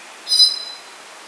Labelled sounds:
Brown-backed Solitaire (Myadestes occidentalis)
- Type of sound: call
- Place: Km 260 on Hwy 16 to Yecora, Sonora, Mexico
- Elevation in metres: 1700
- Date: 2015-08-15 10:45